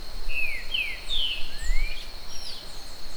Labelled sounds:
Green-winged Saltator (Saltator similis)
- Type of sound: song
- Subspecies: similis
- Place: Rio Bonito de Baixo - Nova Friburgo - RJ, Brazil
- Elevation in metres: 850
- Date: 2019-08-19 09:30